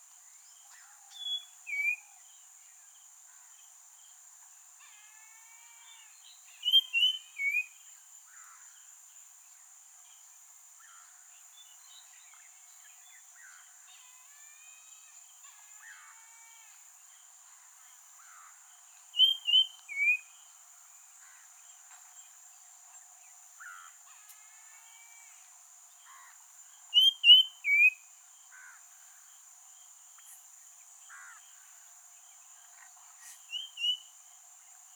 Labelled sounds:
Common Iora (Aegithina tiphia)